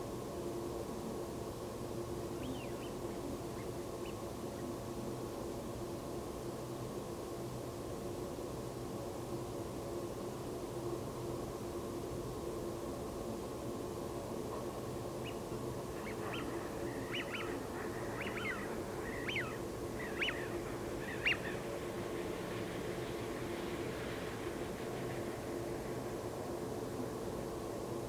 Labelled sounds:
Eurasian Wigeon (Mareca penelope)
- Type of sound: call, flight call, nocturnal flight call
- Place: Great Britain (near Scopwick), Lincolnshire, England, United Kingdom
- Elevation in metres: 20
- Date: 2021-03-21 21:53
- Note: Recorder runs all night in garden in rural Lincolnshire - no modification to recording